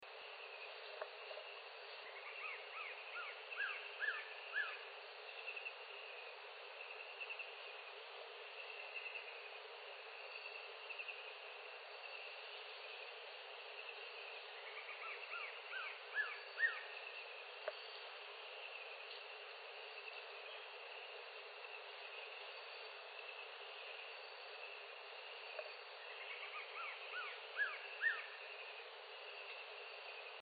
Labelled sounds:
Greyish Mourner (Rhytipterna simplex)
- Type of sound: song
- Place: Fazenda Bananeiras, Estação Ecológica de Murici, State of Alagoas, Brazil
- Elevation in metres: 550
- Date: 2010-05-23 07:00